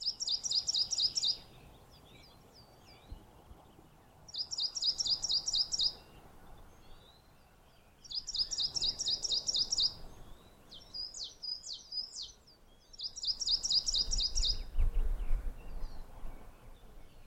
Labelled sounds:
Coal Tit (Periparus ater)